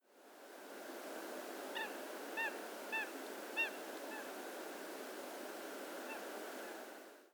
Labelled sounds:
Eurasian Coot (Fulica atra)
- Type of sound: nocturnal flight call
- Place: Tychy Hetmańska (near Tychy), Tychy, śląskie, Poland
- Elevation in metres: 260
- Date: 2020-03-06 01:24